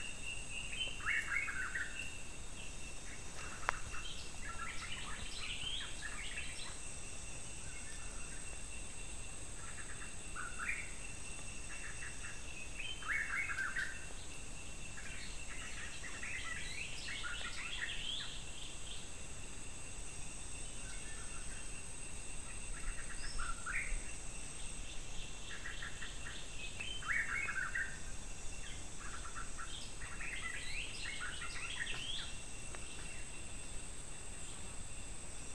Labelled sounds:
Little Greenbul (Eurillas virens)
- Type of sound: song
- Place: Lompole, Bandundu, Mai-Ndombe, Congo (Democratic Republic)
- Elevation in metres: 360
- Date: 2023-01-28